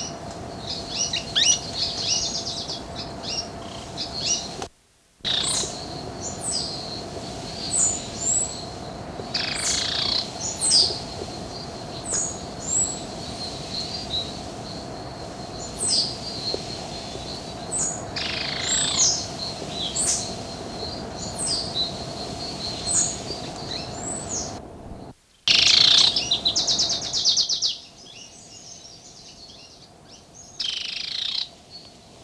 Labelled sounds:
Grey-headed Antbird (Ampelornis griseiceps)
- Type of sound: song